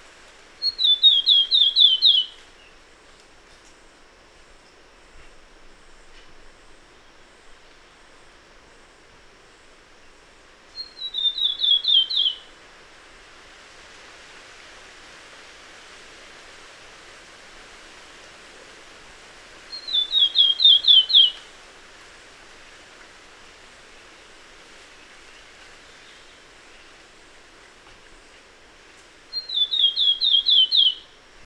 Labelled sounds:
Papuan White-eye (Zosterops novaeguineae)
- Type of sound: song